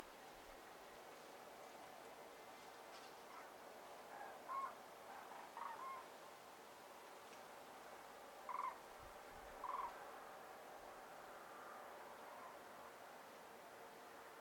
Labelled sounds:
Common Crane (Grus grus)
- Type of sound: flight call, nocturnal flight call
- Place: Baix Llobregat (near Esplugues de Llobregat), Barcelona, Catalunya, Spain
- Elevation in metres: 130
- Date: 2021-11-23 02:00